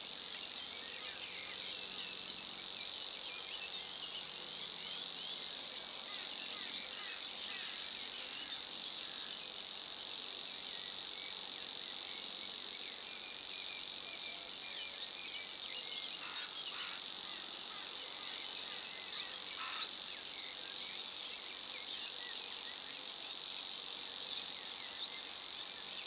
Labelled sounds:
Savi's Warbler (Locustella luscinioides)